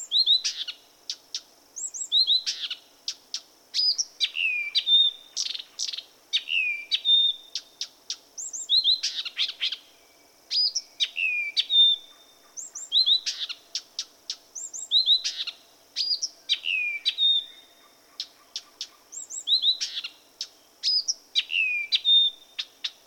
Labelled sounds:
Blyth's Reed Warbler (Acrocephalus dumetorum)